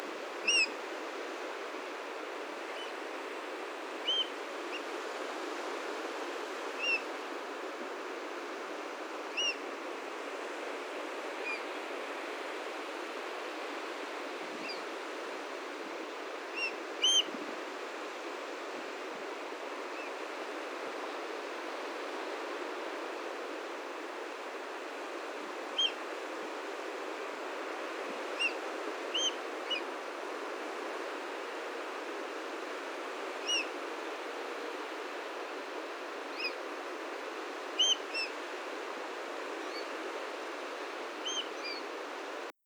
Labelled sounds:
Eurasian Oystercatcher (Haematopus ostralegus)
- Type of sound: call
- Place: Pinneberg (near Helgoland), Schleswig-Holstein, Germany
- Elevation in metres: 0
- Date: 2018-10-05 16:30